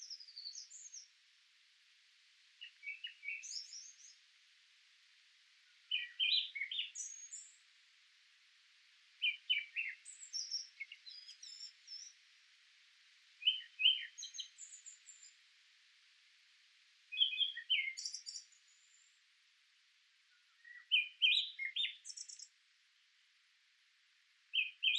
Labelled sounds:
Japanese Thrush (Turdus cardis)
- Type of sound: song